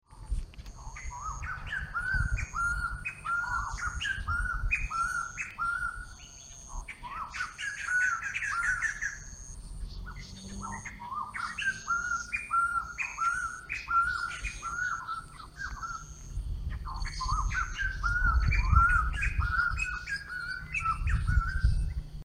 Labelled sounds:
White-crested Laughingthrush (Garrulax leucolophus)
- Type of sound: call
- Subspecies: diardi
- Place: Khao Yai National Park, Nakhon Ratchasima, Thailand
- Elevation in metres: 750
- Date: 2018-07-15 07:52